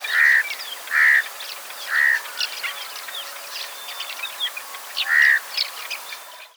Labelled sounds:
House Crow (Corvus splendens)
- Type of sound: call
- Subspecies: splendens
- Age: adult
- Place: Sankod, Ahmedabad, Gujarat, India
- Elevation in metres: 20
- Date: 2020-02-14 09:00